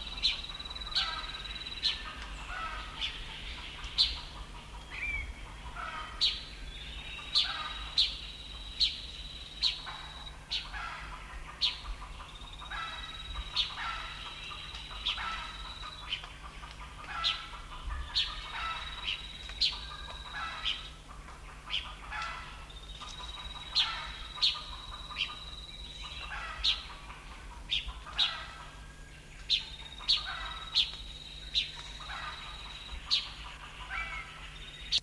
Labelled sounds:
Abbott's Babbler (Malacocincla abbotti)
- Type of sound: call